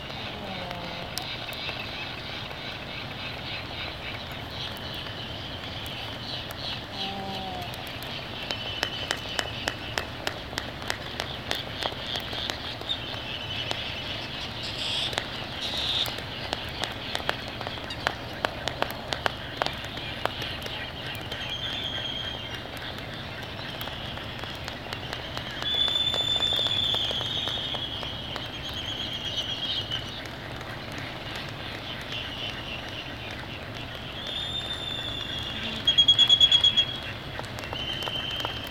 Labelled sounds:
Laysan Albatross (Phoebastria immutabilis)